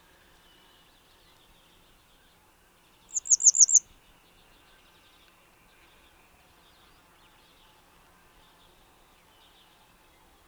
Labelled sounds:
Eastern Yellow Wagtail (Motacilla tschutschensis)